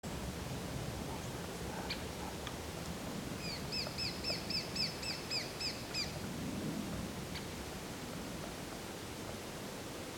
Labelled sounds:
Lesser Spotted Woodpecker (Dryobates minor)
- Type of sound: song
- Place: Zvenigovskiy rayon, Respublika Mariy El, Russian Federation
- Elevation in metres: 80
- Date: 2015-03-15 08:30